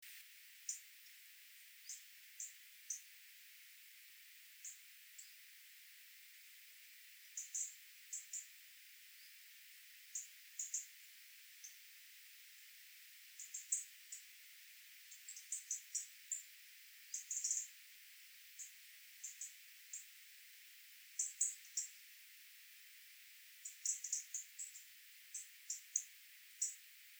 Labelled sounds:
European Robin (Erithacus rubecula)
- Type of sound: call
- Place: Augsburg, Siebentischwald, east of past Behringer Hof, Germany
- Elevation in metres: 500
- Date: 2017-07-23 17:30